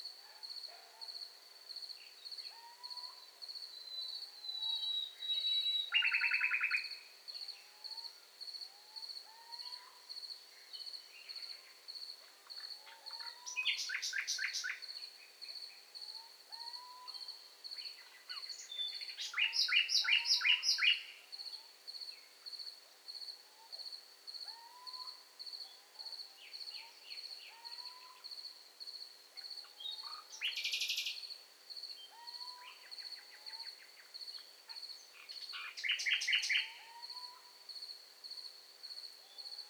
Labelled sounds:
Common Nightingale (Luscinia megarhynchos)